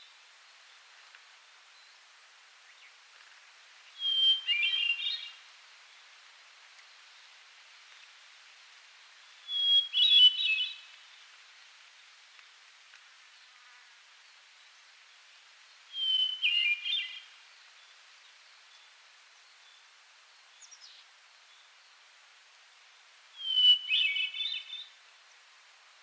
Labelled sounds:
Hermit Thrush (Catharus guttatus)
- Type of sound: song